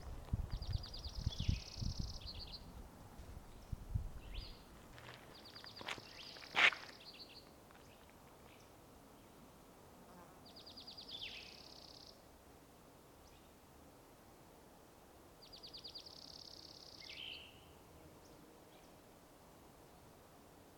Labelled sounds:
Dark-eyed Junco (Junco hyemalis)
- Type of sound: song
- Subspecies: caniceps
- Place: Rist Canyon, Larimer County, Colorado, United States
- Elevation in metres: 2400
- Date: 2016-06-22 07:45
- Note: Perched high in a conifer. Recording spliced to remove interference